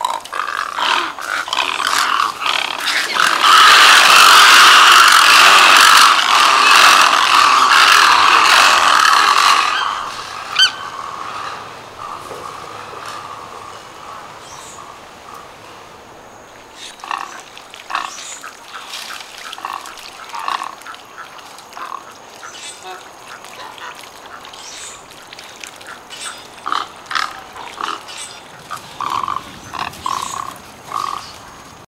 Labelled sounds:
Great Egret (Ardea alba)
- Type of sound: call